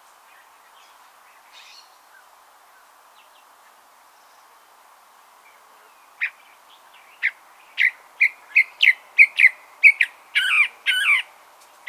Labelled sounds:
California Thrasher (Toxostoma redivivum)
- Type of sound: song